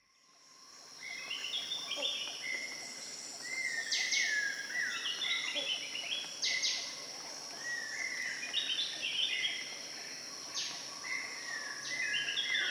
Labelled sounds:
Stork-billed Kingfisher (Pelargopsis capensis)
- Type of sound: call
- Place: Ulu Muda, Kedah (nr Earth Lodge), Malaysia
- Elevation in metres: 120
- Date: 2018-03-23 07:30